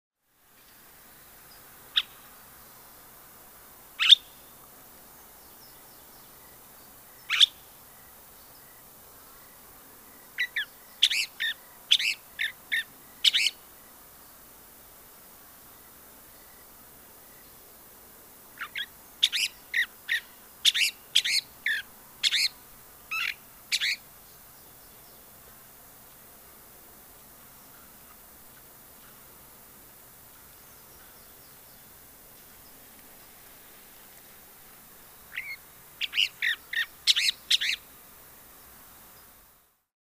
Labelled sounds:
California Thrasher (Toxostoma redivivum)
- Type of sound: call, song
- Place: Monument Rd and nearby trails, Tijuana River Valley, San Diego, California, United States
- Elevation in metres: 10
- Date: 2019-08-06 05:54